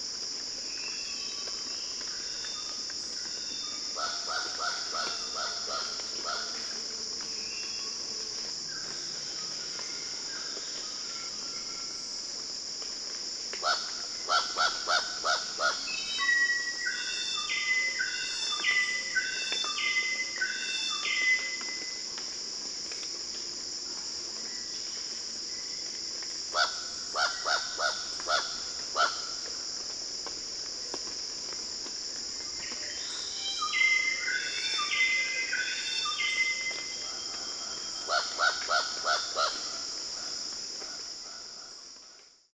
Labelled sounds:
Long-billed Crow (Corvus validus)
- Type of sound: call